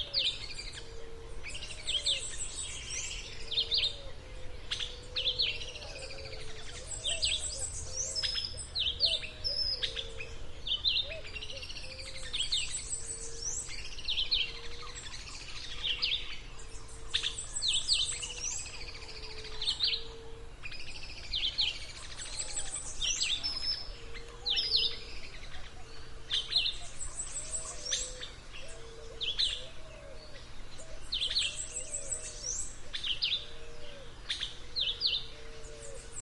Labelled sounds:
Chivi Vireo (Vireo chivi)
- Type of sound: song